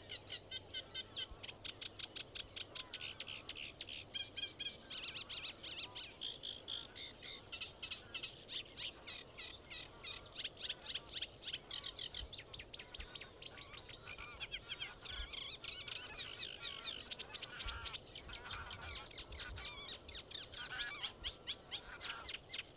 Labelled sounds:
Eurasian Reed Warbler (Acrocephalus scirpaceus)
- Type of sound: song